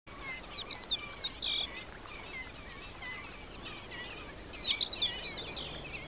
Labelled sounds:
Crested Lark (Galerida cristata)
- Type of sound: call
- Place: salinas de bonanza, sanlúcar de barrameda, cádiz, andalucía, Spain
- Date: 2016-06-18
- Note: Grabado en una zona de praderas de almajo mezcladas con muros de salina y valdíos